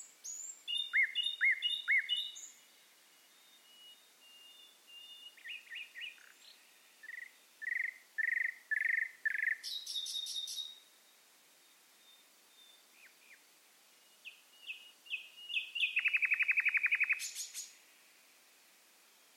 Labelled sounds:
Common Nightingale (Luscinia megarhynchos)
- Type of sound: song